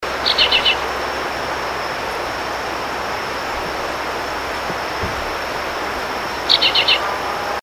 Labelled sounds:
Spot-crowned Euphonia (Euphonia imitans)
- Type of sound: call
- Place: Centro Biologico Las Quebradas, Costa Rica
- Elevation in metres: 800
- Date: 2012-07-07